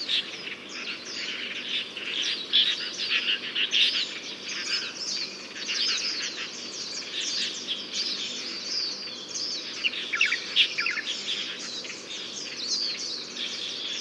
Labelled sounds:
Light-vented Bulbul (Pycnonotus sinensis)